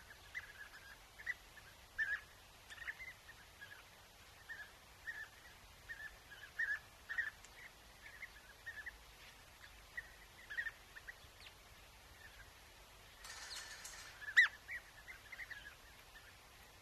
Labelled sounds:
European Bee-eater (Merops apiaster)